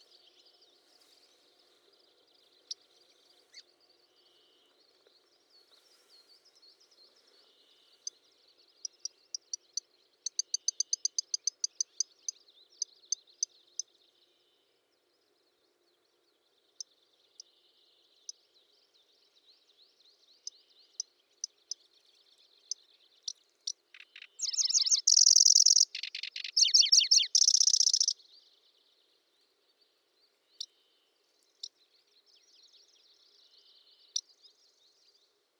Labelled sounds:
Pallas's Grasshopper Warbler (Helopsaltes certhiola)